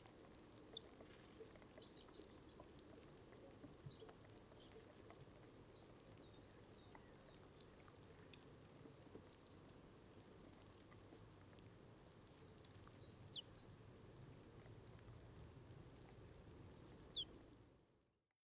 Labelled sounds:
Marsh Tit (Poecile palustris)
- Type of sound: call